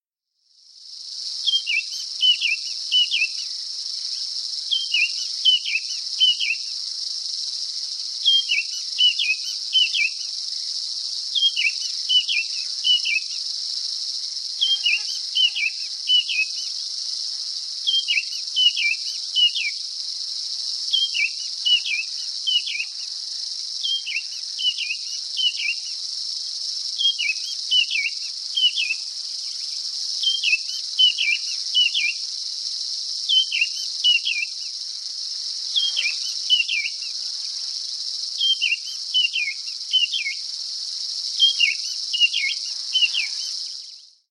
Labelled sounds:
White-browed Scrub Robin (Cercotrichas leucophrys)
- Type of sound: song
- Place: Assegaai Trails, Grahamstown, Western District, Eastern Cape, South Africa
- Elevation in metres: 260
- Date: 2022-01-19 10:27
- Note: Singing from a perch in scrub, with Cicadas quite prominent on a hot day